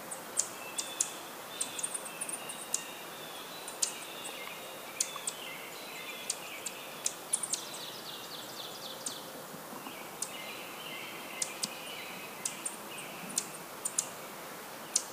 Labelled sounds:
Ovenbird (Seiurus aurocapilla)
- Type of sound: call